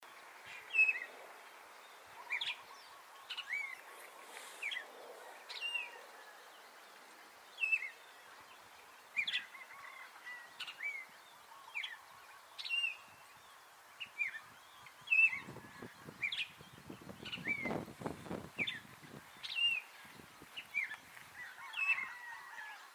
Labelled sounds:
Red-crested Cardinal (Paroaria coronata)
- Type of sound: call, song
- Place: Ewa Beach, Honolulu County, Hawaii, United States
- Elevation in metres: 0
- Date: 2015-01-01 11:00